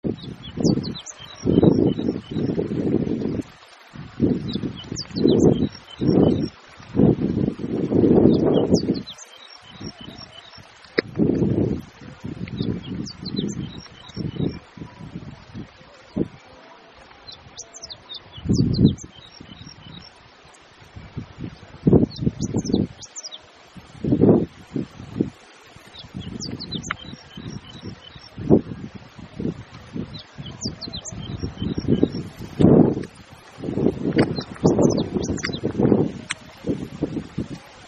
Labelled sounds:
Short-winged Cisticola (Cisticola brachypterus)
- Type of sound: song
- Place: Vikongoro, Wilaya ya Ilala, Dar es Salaam, Tanzania
- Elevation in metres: 110
- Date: 2024-02-09